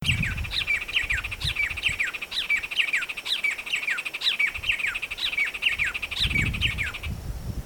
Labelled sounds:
White-rumped Tanager (Cypsnagra hirundinacea)
- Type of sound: song
- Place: Parque Nacional da Serra da Canastra, São Roque de Minas, Minas Gerais, Brazil
- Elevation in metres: 1300
- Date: 2013-05-08 15:36